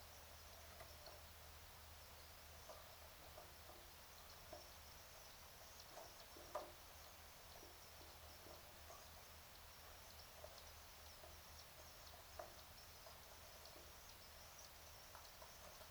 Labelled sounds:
White-rumped Swift (Apus caffer)
- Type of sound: begging call